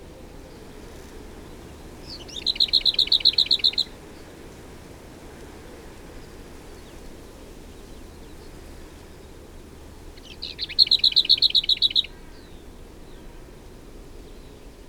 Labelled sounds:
Lesser Whitethroat (Curruca curruca)
- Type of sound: song